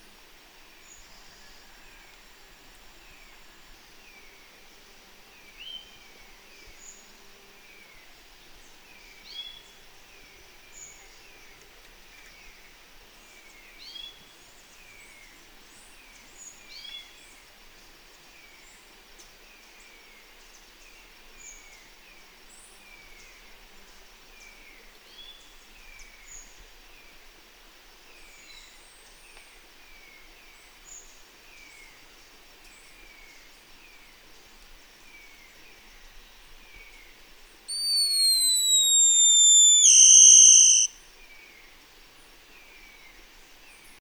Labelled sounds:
Sharpbill (Oxyruncus cristatus)
- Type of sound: song